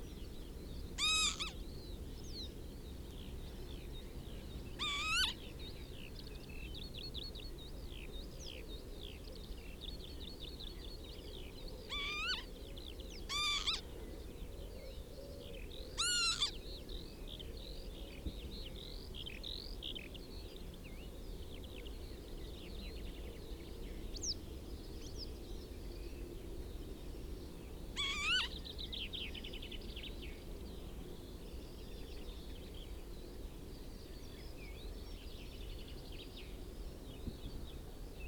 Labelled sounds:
Northern Lapwing (Vanellus vanellus)